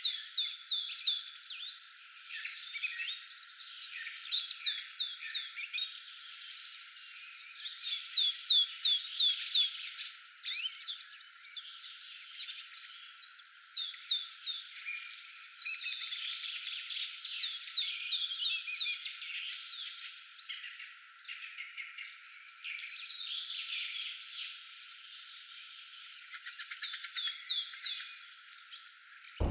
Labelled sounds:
Great Tit (Parus major)